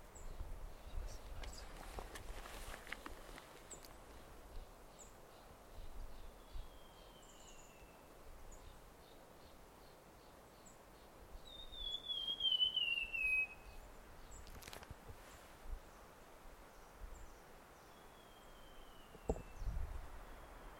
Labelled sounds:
Grey Sibia (Heterophasia gracilis)
- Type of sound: song